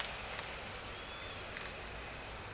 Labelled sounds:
Northern Lapwing (Vanellus vanellus)
- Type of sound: nocturnal flight call
- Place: Braud-et-Saint-Louis, Gironde, Nouvelle-Aquitaine, France
- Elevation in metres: 0
- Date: 2021-09-26 21:00
- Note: During night recording, close to water area. Flight call from shorebirds, seems like i already heard it but can t have the name... Any ideas ? Thanks !